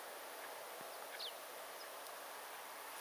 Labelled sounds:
Tawny Pipit (Anthus campestris)
- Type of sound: flight call
- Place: Nogent-sur-Aube, Aube, Grand Est, France
- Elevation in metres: 150
- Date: 2020-09-02 09:00